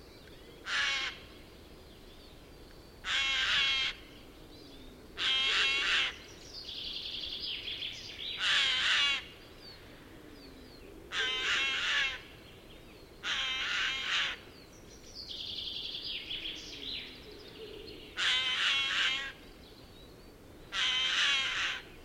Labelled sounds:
Eurasian Jay (Garrulus glandarius)
- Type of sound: call